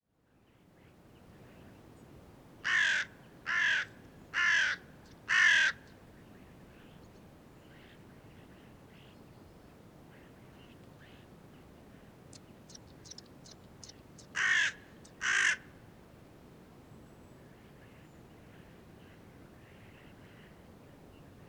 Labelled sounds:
Hooded Crow (Corvus cornix)
- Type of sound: call
- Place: Sääre, Saaremaa Parish, Saare County, Estonia
- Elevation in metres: 0
- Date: 2022-10-23 09:00